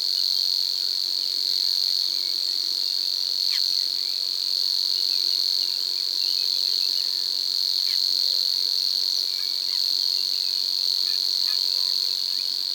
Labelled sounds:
Savi's Warbler (Locustella luscinioides)